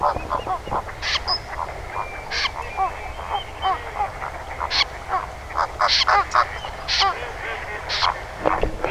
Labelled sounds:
Common Snipe (Gallinago gallinago)
- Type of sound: flight call
- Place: Baix Ebre (near L'Ampolla), Tarragona, Catalunya, Spain
- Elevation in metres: 0
- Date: 2023-11-26 16:00